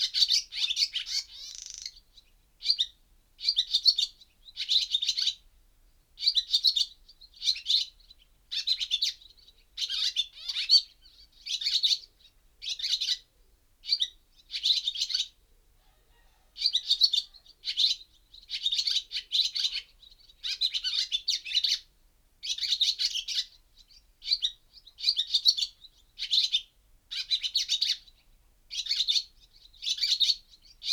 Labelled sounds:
Barn Swallow (Hirundo rustica)
- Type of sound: song
- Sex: male
- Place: Ryedale District (near Helperthorpe), North Yorkshire, England, United Kingdom
- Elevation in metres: 80
- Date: 2011-08-11 05:00